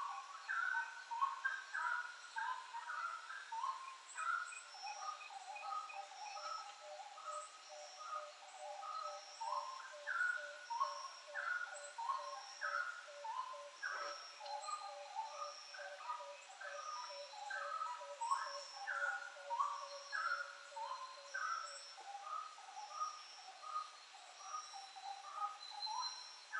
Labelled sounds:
Grey-cowled Wood Rail (Aramides cajaneus)
- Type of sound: song